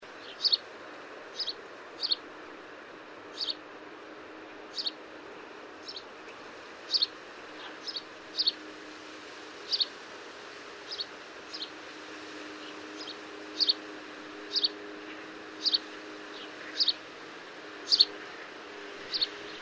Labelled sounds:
House Sparrow (Passer domesticus)
- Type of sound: song
- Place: Les, Val d'Aran, Catalunya, Spain
- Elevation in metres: 650
- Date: 2020-08-12 12:00